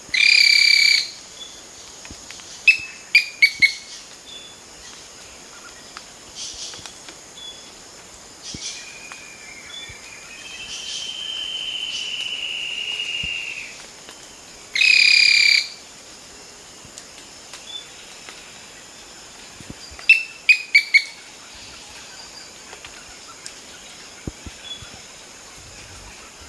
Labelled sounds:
Boat-billed Tody-Tyrant (Hemitriccus josephinae)
- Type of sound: call, song
- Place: Almeirim, Almeirim, State of Pará, Brazil
- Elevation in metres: 40
- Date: 2012-09-03 08:30